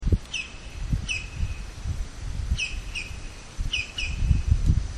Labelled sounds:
Campo Flicker (Colaptes campestris)
- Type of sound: call
- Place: Banhado do Maçarico region, Rio Grande, Rio Grande do Sul, Brazil
- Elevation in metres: 18
- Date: 2011-12-07 16:00
- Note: In eucalyptus grove in grassland-wetland mosaic